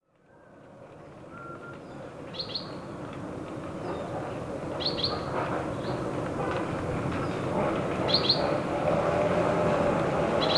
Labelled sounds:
Yellow-throated Euphonia (Euphonia hirundinacea)
- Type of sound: call
- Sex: male
- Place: Xalapa Enríquez, Xalapa, Veracruz, Mexico
- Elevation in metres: 1400
- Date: 2015-10-25 15:40